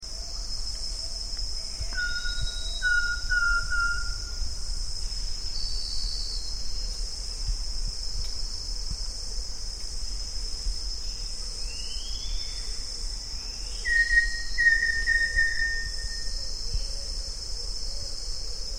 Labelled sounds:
Banded Yellow Robin (Gennaeodryas placens)
- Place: FakFak Mountains, Papua, Indonesia
- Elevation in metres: 900
- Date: 2009-06-25